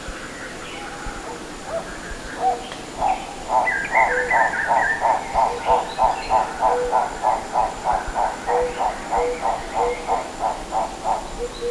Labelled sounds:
Fischer's Turaco (Tauraco fischeri)
- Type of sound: song